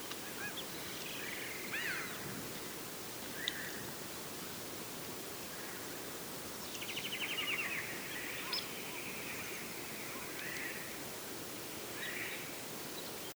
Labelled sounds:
Pinyon Jay (Gymnorhinus cyanocephalus)
- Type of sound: call